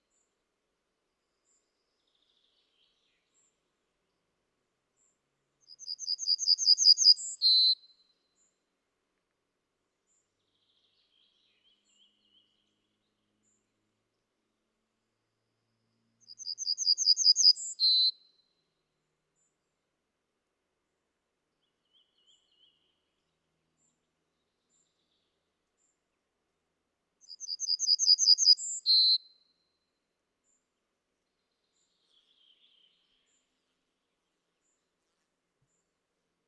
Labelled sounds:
Yellowhammer (Emberiza citrinella)
- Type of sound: song